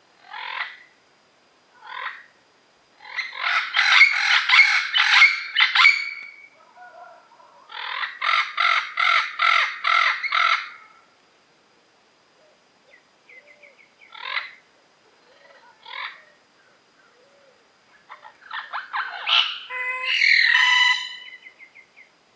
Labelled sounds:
Orange-winged Amazon (Amazona amazonica)
- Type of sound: song